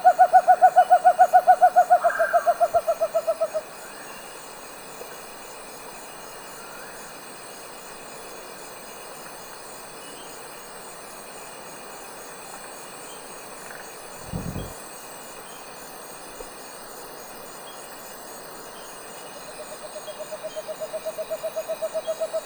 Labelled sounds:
Tawny-bellied Screech Owl (Megascops watsonii)
- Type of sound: canto